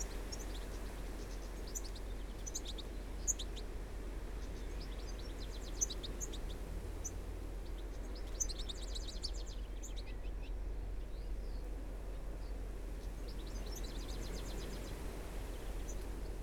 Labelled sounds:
European Goldfinch (Carduelis carduelis)